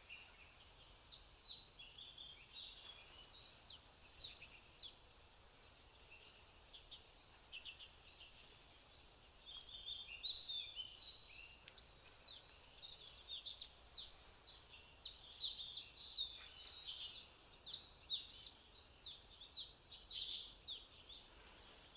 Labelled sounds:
Yellow-bellied Tit (Pardaliparus venustulus)